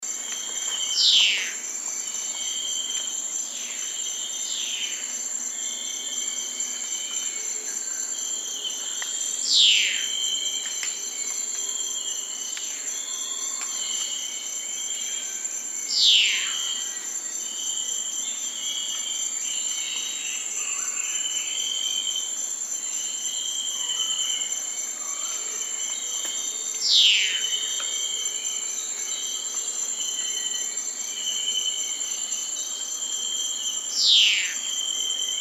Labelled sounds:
White-crowned Manakin (Pseudopipra pipra)
- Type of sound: song
- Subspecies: discolor
- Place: Allpahuayo-Mishana Reserve, Loreto, Peru
- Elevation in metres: 150
- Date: 2009-12-28 07:15